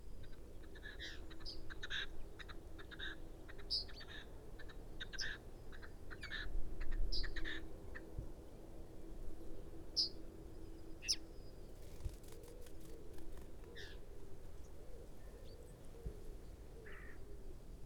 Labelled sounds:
Red-legged Partridge (Alectoris rufa)
- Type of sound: song
- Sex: male
- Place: Ryedale District (near West Lutton), North Yorkshire, England, United Kingdom
- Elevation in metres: 100
- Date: 2015-03-15 07:18
- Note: Red-legged partridge song ... not filtered ... parabolic